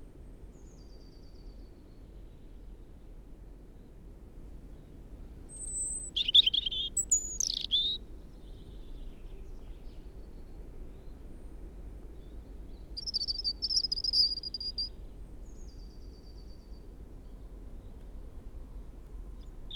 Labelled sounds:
European Robin (Erithacus rubecula)
- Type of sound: song